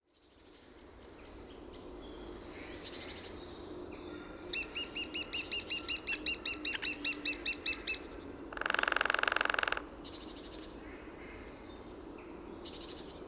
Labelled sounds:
Lesser Spotted Woodpecker (Dryobates minor)
- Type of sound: call, drumming
- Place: Borculo, Berkelland, Gelderland, Netherlands
- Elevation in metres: 20
- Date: 2018-03-09 09:00